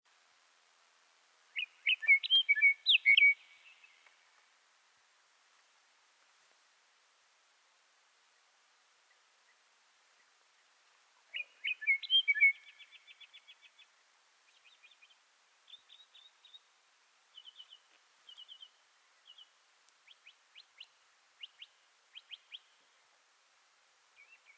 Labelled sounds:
Scott's Oriole (Icterus parisorum)
- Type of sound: song
- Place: Stateline Road, near Portal, Arizona, United States
- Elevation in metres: 1200
- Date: 2010-06-16 06:16